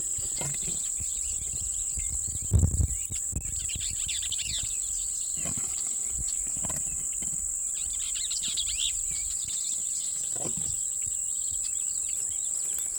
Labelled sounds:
Bell's Vireo (Vireo bellii)
- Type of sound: song